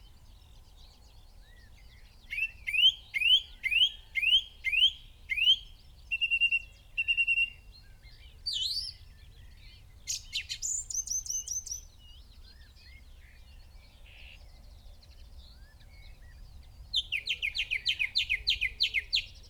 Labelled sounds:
Song Thrush (Turdus philomelos)
- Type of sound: song